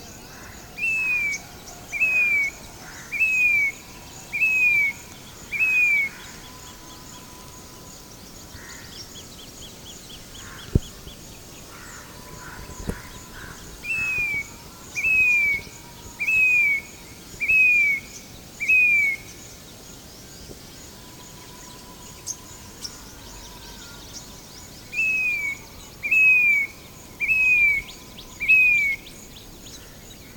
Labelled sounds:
Grey-bellied Cuckoo (Cacomantis passerinus)